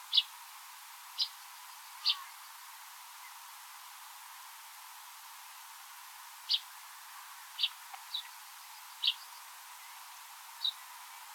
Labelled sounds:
Eurasian Tree Sparrow (Passer montanus)